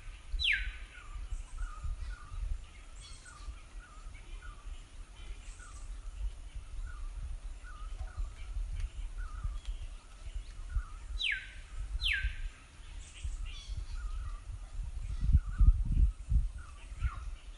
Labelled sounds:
Sri Lanka Hill Myna (Gracula ptilogenys)
- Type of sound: call